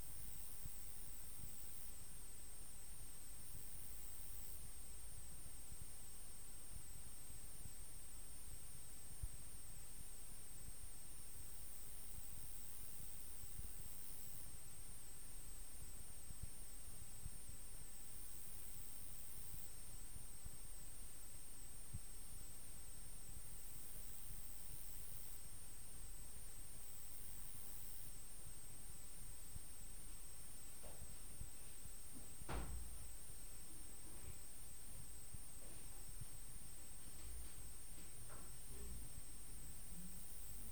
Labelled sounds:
Whitish Meadow Katydid (Conocephalus albescens)
- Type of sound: calling song